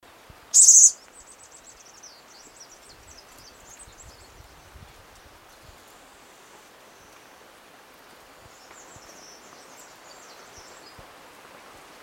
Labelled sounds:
Newton's Sunbird (Anabathmis newtonii)
- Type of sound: call, song
- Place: Bom Successo, Sao Tome
- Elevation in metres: 1200
- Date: 2016-08-01 06:52
- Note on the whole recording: Contact calls and song